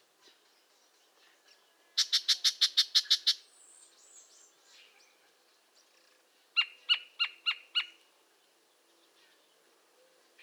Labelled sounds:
Yellow-breasted Chat (Icteria virens)
- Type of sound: song